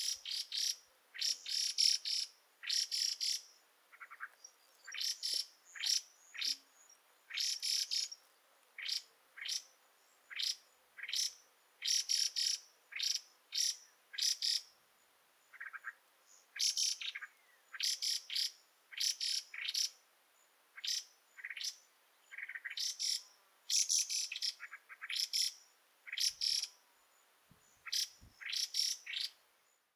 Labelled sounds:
White-browed Laughingthrush (Pterorhinus sannio)
- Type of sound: call